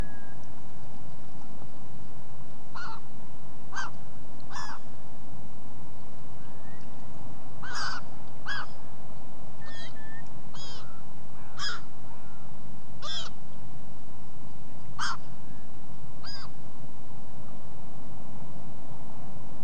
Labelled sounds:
Common Gull (Larus canus)
- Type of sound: nocturnal flight call
- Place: Ballyvoge, Cork, County Cork, Ireland
- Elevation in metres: 50
- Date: 2021-10-12 02:00